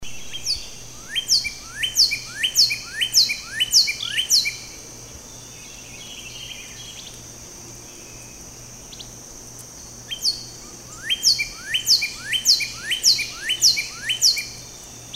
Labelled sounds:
Northern Cardinal (Cardinalis cardinalis)
- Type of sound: song
- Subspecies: cardinalis
- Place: Knoxville, Tennessee, United States
- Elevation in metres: 100
- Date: 2010-07-18